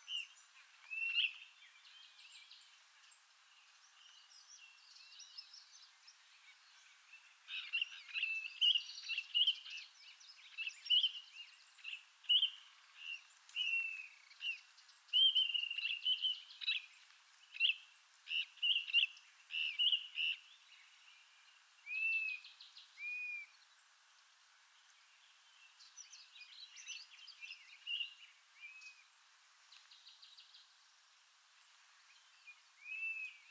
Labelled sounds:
Dusky-capped Flycatcher (Myiarchus tuberculifer)